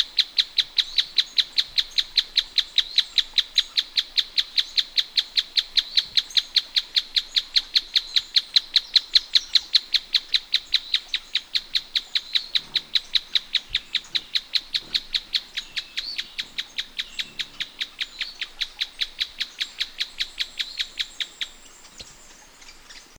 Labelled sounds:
Mouse-colored Tapaculo (Scytalopus speluncae)
- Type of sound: canto